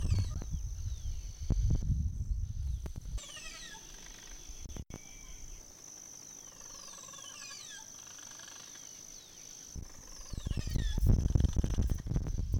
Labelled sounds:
Crested Oropendola (Psarocolius decumanus)
- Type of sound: song
- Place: Casa de Zinc, Ataco, Tolima, Colombia
- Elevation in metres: 1670
- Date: 2018-06-11 07:00
- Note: Ave grabada en el borde y interior de un bosque, gracias por la ayuda